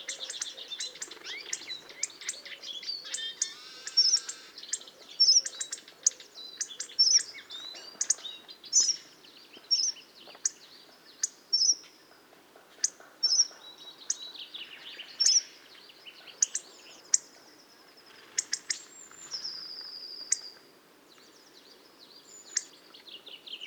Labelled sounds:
Hawfinch (Coccothraustes coccothraustes)
- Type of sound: call